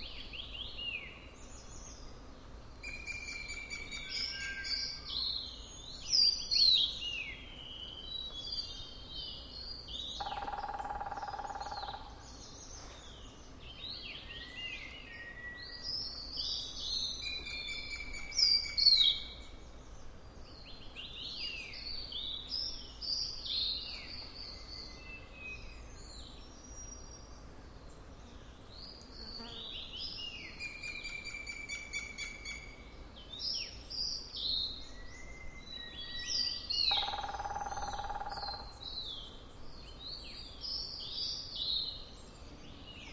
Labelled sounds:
Grey-headed Woodpecker (Picus canus)